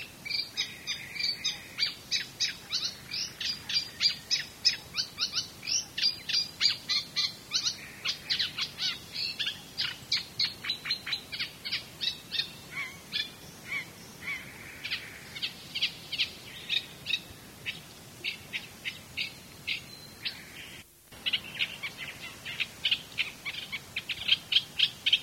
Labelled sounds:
Eurasian Reed Warbler (Acrocephalus scirpaceus)
- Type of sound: birds